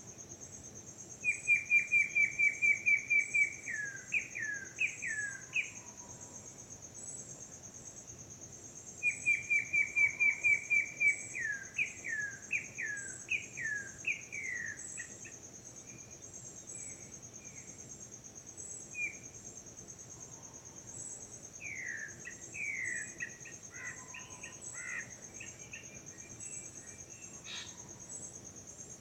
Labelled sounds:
White-bellied Drongo (Dicrurus caerulescens)